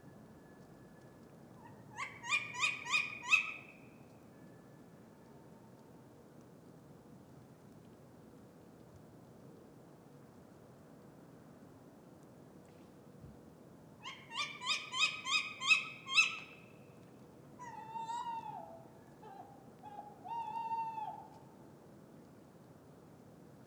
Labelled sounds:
Tawny Owl (Strix aluco)
- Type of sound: call
- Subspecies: sylvatica
- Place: Dunstall Wood, Wolverhampton, United Kingdom
- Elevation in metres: 130
- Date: 2023-04-25 22:49